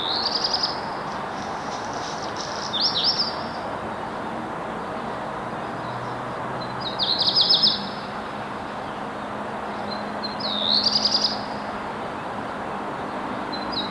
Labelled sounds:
Black Redstart (Phoenicurus ochruros)
- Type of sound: song